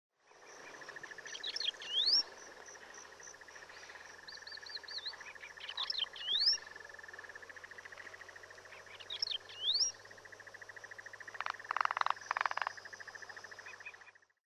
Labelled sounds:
Flappet Lark (Mirafra rufocinnamomea)
- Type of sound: song
- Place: Minyanya plain woodland edge, North-western province, Zambia
- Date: 2019-09-25 18:30
- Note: Song and display flight